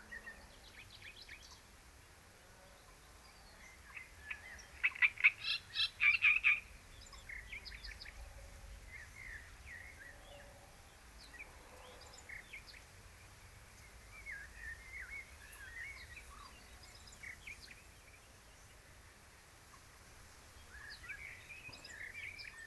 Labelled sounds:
Great Reed Warbler (Acrocephalus arundinaceus)
- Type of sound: song